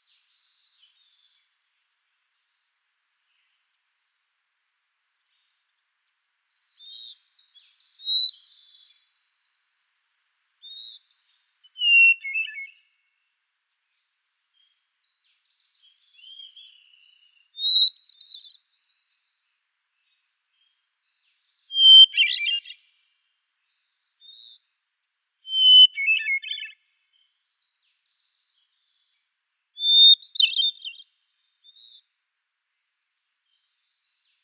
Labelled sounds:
Hermit Thrush (Catharus guttatus)
- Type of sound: song